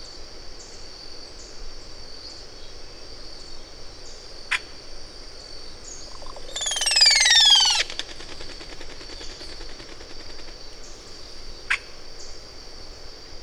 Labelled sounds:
Crested Oropendola (Psarocolius decumanus)
- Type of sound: song